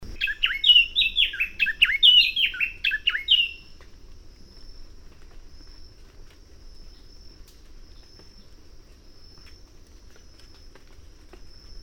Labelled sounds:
Long-billed Wren (Cantorchilus longirostris)
- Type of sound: call, song
- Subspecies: longirostris
- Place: Ubatuba, SP. Folha Seca, Brazil
- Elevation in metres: 30
- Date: 2006-03-11 07:51
- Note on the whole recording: Humid forest on the foothills of the Serra do Mar - same birds recorded in XC82433, now after playback